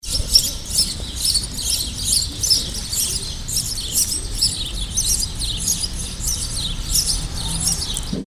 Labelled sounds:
House Sparrow (Passer domesticus)
- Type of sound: call, song
- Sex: female, male
- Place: 1020 Wien, Engerthstrasse 139, Austria
- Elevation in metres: 160
- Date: 2020-03-06 07:30
- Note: Recording made with Huawei P20PRO front. microphone with the BirdNET APP with its voice recognition/AI mode. Sound file normalized wieth CoolEdit 2.1 and fade in/out applied. To use for demonstration